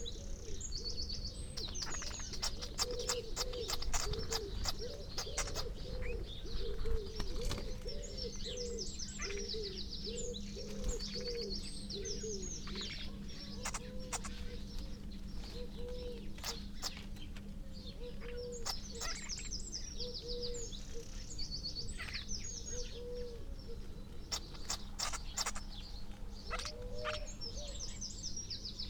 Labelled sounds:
Common Starling (Sturnus vulgaris)